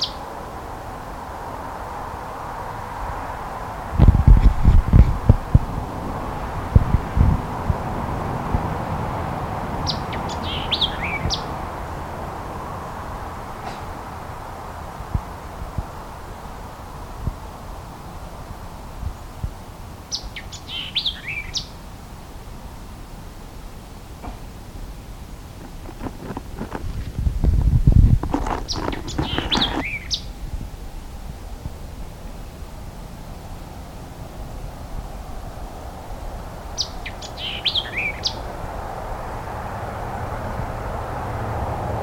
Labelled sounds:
White-eyed Vireo (Vireo griseus)
- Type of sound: song